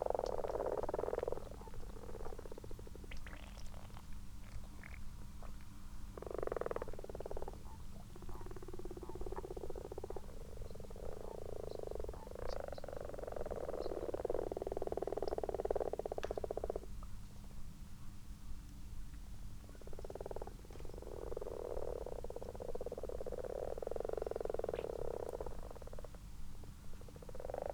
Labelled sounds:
Common Frog (Rana temporaria)
- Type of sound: advertisement call